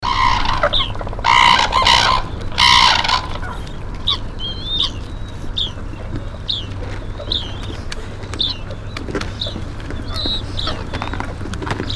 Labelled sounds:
Red-crowned Crane (Grus japonensis)
- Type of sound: call
- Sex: female, male
- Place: Kushiro, Japan
- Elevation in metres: 40
- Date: 2008-02-25 14:05
- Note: Sound atmosphere at the Akan International Crane Centre ... adults and juveniles ... the youngsters making the whistling sound ... lots of background noise ... parabolic reflector